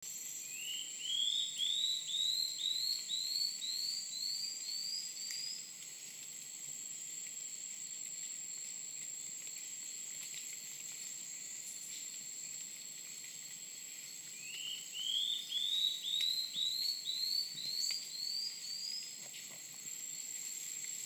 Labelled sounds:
Xingu Scale-backed Antbird (Willisornis vidua)
- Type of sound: song
- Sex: male
- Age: adult
- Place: Paragominas, Paragominas, Pará, Brazil
- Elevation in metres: 80
- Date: 2019-01-22 05:30
- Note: FCF 2614